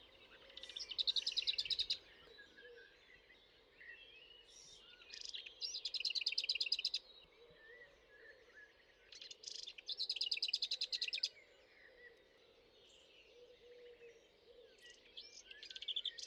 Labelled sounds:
Lesser Whitethroat (Curruca curruca)
- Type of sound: song
- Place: Arrondissement de Montbard (near Époisses), Côte-d'Or, Bourgogne-Franche-Comté, France
- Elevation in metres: 260
- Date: 2022-04-22 09:30
- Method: in the hand